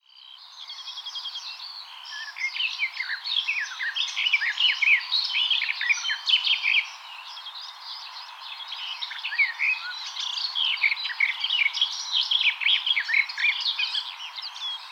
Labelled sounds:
Garden Warbler (Sylvia borin)
- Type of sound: song
- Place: Sandemar, Sweden
- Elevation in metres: 10
- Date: 2020-05-24 10:00
- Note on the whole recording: Singing bird on breeding territory